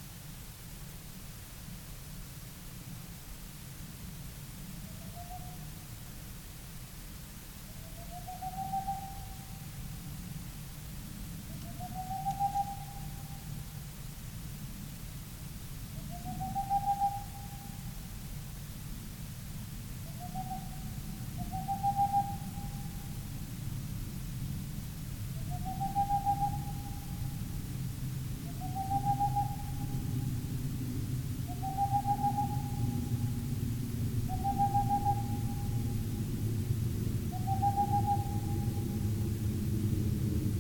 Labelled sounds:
Boreal Owl (Aegolius funereus)
- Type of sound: song